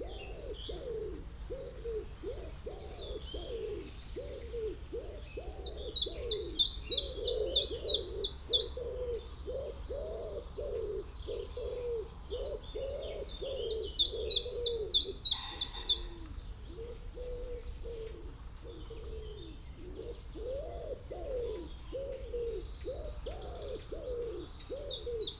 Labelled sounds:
Common Chiffchaff (Phylloscopus collybita)
- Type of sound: song